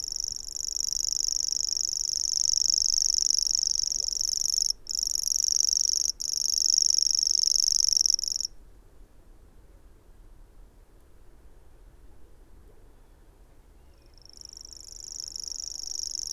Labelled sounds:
Common Grasshopper Warbler (Locustella naevia)
- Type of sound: song
- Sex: male
- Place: Dervaig, Argyll and Bute, Scotland, United Kingdom
- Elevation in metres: 0
- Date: 2011-05-02 21:38